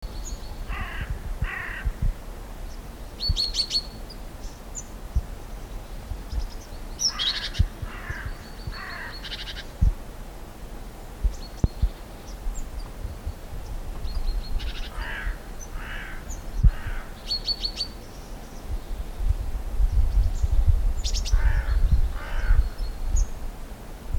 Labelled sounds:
Great Tit (Parus major)
- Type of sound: alarm call, call
- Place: Ruotila, Kouvola, Kymenlaakso, Finland
- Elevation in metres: 40
- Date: 2015-10-24 09:16